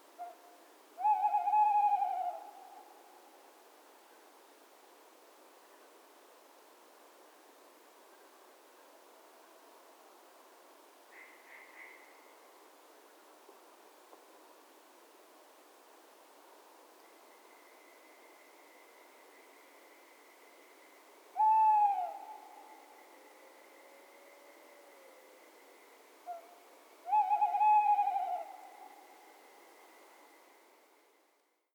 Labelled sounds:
Tawny Owl (Strix aluco)
- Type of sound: song